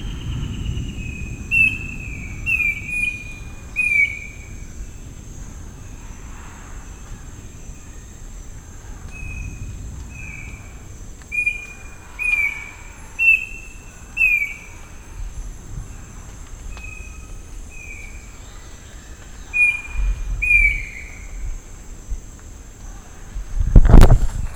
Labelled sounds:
Chestnut-backed Antbird (Poliocrania exsul)
- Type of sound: song